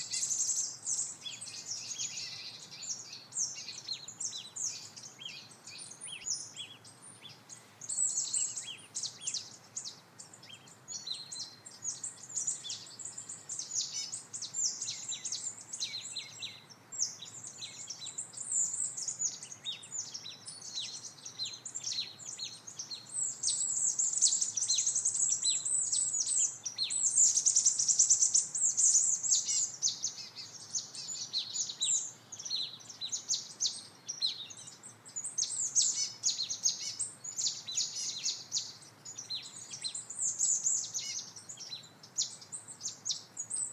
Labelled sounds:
Marsh Tit (Poecile palustris)
- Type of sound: call